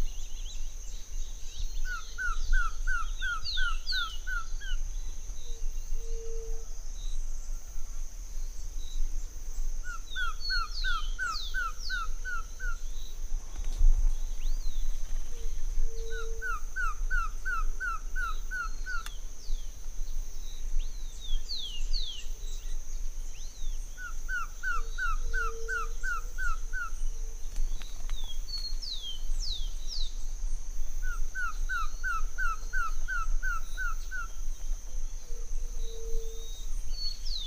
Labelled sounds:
White-bearded Antshrike (Biatas nigropectus)
- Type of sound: call